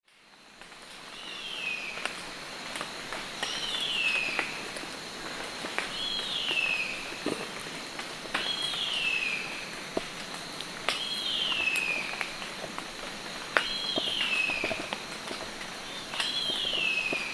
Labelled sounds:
Harpy Eagle (Harpia harpyja)
- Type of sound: canto
- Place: RPPN Estação Veracel, Porto Seguro-BA, Bahia, Brazil
- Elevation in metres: 80
- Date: 2017-06-29 08:35
- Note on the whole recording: habitat:Mata Atlântica - baixada; recorder:Sony PCM-M10; microphone:Sennheiser ME-066; volume setting:7.; weather:Ensolarado